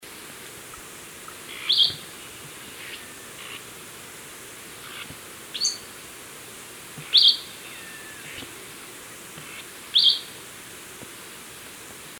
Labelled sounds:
Bran-colored Flycatcher (Myiophobus fasciatus)
- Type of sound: dawn song
- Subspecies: crypterythrus
- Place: Loja: Papaya, s bank of Río Paquishapa, Ecuador
- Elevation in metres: 1950
- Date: 1992-11-04 05:40